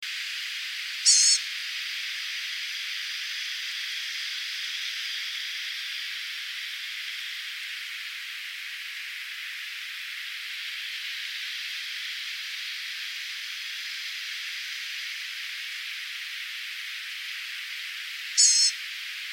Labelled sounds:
Blue-grey Gnatcatcher (Polioptila caerulea)
- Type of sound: call
- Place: Slough Trail, 92nd-Glass Plant Rd, Portland, Multnomah County, Oregon, United States
- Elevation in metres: 10
- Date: 2019-01-04 14:04